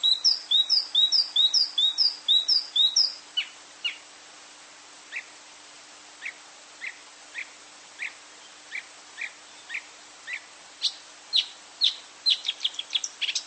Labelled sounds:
Marsh Warbler (Acrocephalus palustris)
- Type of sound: song